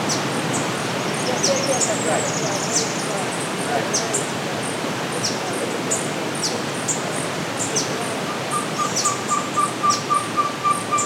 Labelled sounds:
Ferruginous Pygmy Owl (Glaucidium brasilianum)
- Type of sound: song